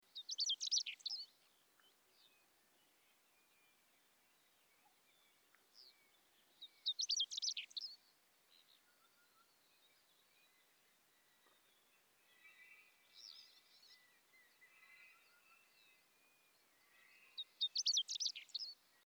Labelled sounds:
Chestnut-eared Bunting (Emberiza fucata)
- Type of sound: song
- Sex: male
- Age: adult
- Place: 大九湖, Shennongjia Dajiuhu Wetland Pk, Hubei, China
- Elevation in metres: 1800
- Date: 2023-05-14 08:44